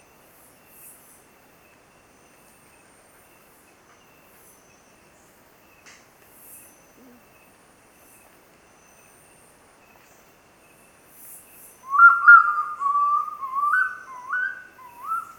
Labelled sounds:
Oriental Bay Owl (Phodilus badius)
- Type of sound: song